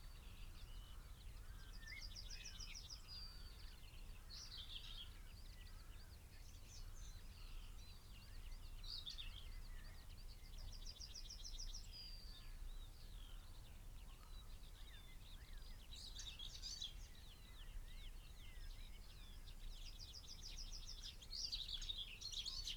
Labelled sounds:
Common Whitethroat (Curruca communis)
- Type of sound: song